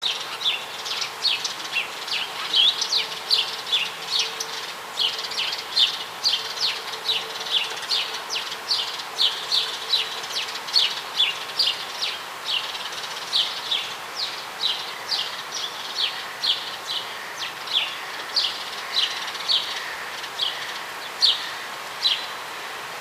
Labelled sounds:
House Sparrow (Passer domesticus)
- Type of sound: call, song
- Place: Szczecin, Western Pomerania, Poland
- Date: 2012-06-26 6:30